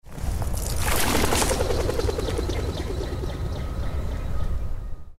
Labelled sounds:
Northern Shoveler (Spatula clypeata)
- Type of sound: call, wingnoise
- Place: Amonsvlakte, Wassenaar, ZH, Netherlands
- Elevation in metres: 1
- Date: 2011-03-08 10:30